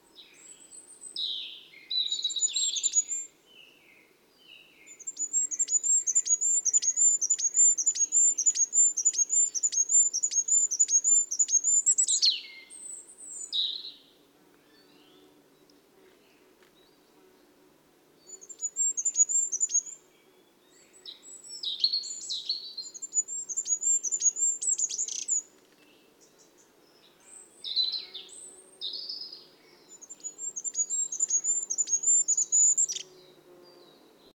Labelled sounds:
Goldcrest (Regulus regulus)
- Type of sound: song